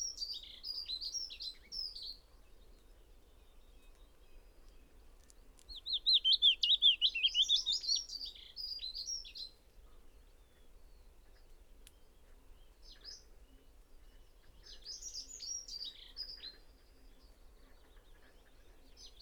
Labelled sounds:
Willow Warbler (Phylloscopus trochilus)